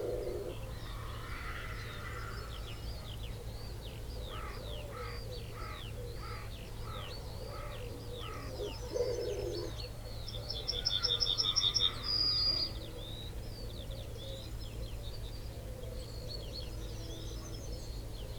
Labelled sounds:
Common Wood Pigeon (Columba palumbus)